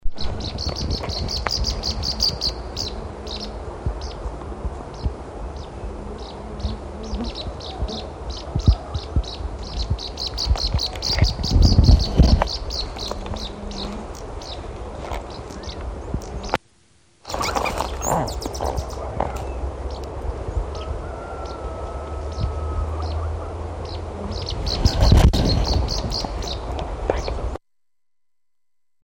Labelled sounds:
Pale-tailed Canastero (Asthenes huancavelicae)
- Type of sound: call
- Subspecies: usheri
- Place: Road to Andahuaylas, below Abancay, Peru
- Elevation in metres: 1835
- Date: 2007-07-15 06:30
- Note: Agitated calls of a pair response to playback